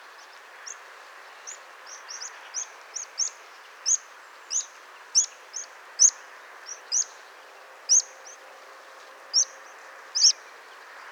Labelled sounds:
Water Pipit (Anthus spinoletta)
- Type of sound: flight call
- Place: Gif-sur-Yvette, Essonne, Île-de-France, France
- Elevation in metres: 70
- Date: 2019-12-30 08:30